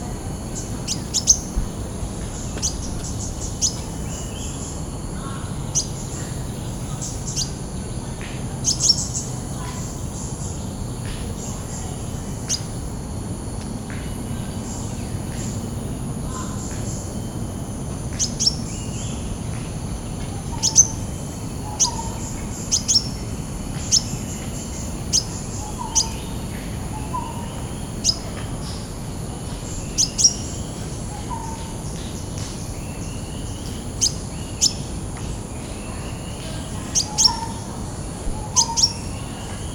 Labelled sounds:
Crimson Sunbird (Aethopyga siparaja)
- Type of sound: call
- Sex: male
- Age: adult
- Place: Bukit Timah Nature Reserve, Singapore
- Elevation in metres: 50
- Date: 2022-03-04 09:00
- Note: Bird seen feeding on flower while calling